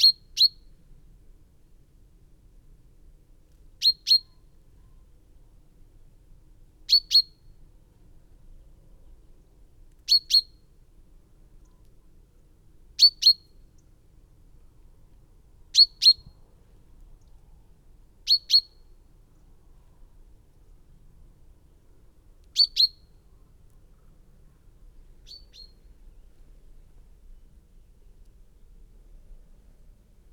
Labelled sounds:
Common Chaffinch (Fringilla coelebs)
- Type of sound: call